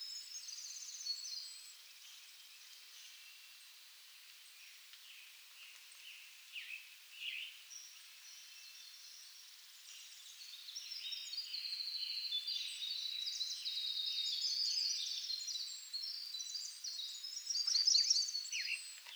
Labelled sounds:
Myrtle Warbler (Setophaga coronata)
- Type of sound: song